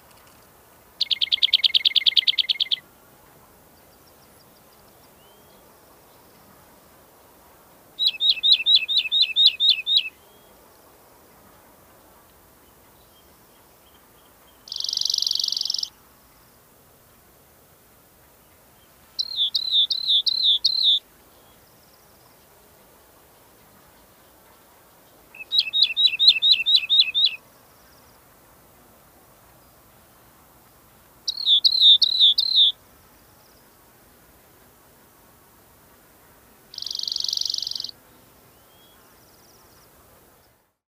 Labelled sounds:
Rock Wren (Salpinctes obsoletus)
- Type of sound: song